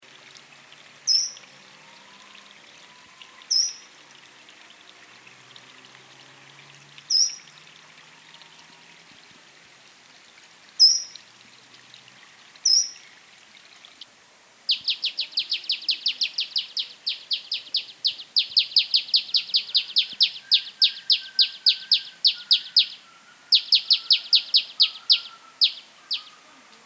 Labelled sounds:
Malachite Sunbird (Nectarinia famosa)
- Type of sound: call
- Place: Langebaan Country Estate, Western Cape, South Africa
- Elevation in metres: 10
- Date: 2017-07-17 09:00
- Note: Two call types from a male Malachite Sunbird perched on a small aloe. Water fountain in the background